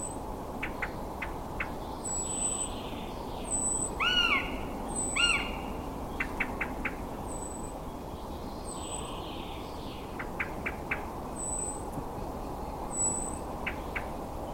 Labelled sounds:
Northern Goshawk (Accipiter gentilis)
- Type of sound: call